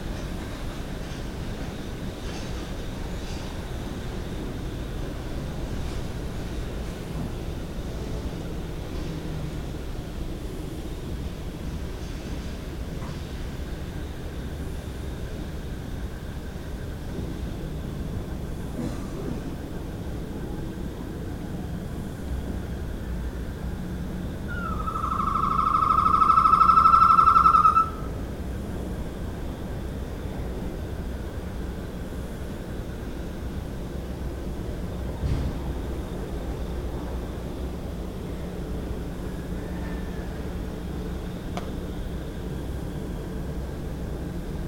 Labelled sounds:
Asian Barred Owlet (Glaucidium cuculoides)
- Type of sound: song